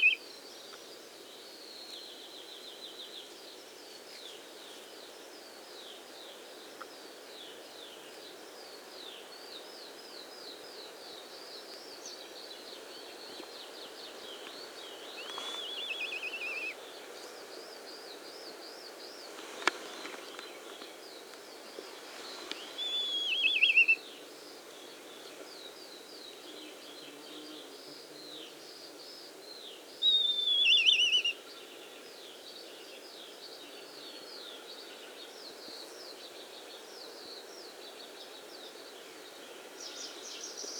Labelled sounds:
Black Kite (Milvus migrans)
- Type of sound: begging call